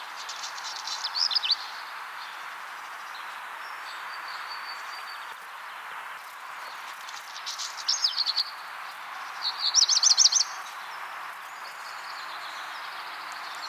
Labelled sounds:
Black Redstart (Phoenicurus ochruros)
- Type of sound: song